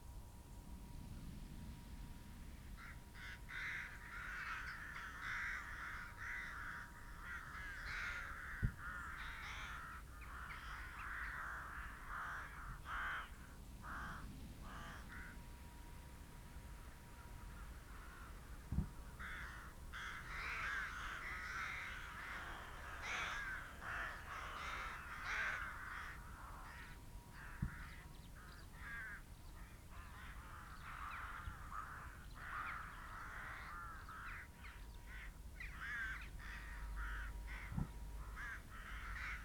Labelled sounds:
Rook (Corvus frugilegus)
- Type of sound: call, flight call, wing beats
- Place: Ryedale District (near Helperthorpe), North Yorkshire, England, United Kingdom
- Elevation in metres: 90
- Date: 2016-12-18 08:52